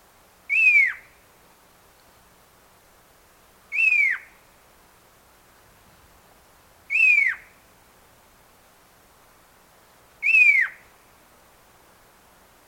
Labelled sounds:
Ocellated Tapaculo (Acropternis orthonyx)